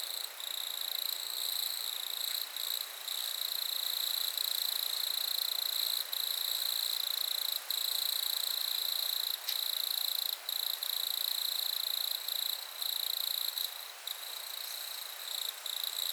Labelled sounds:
Wood Cricket (Nemobius sylvestris)
- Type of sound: calling song
- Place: Rhein-Neckar-Kreis (near Schönbrunn), Karlsruhe, Baden-Württemberg, Germany
- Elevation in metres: 460
- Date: 2023-08-14 19:00